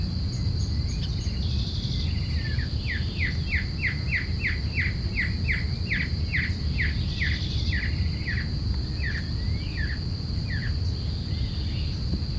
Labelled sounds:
Great Antshrike (Taraba major)
- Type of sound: begging call, song
- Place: Victoria, Entre Ríos, Argentina
- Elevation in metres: 10
- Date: 2019-12-03 12:00